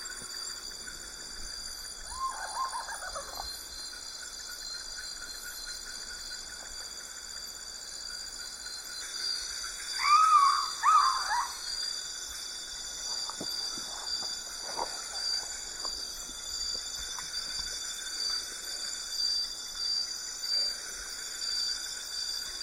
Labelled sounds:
Moluccan Owlet-nightjar (Aegotheles crinifrons)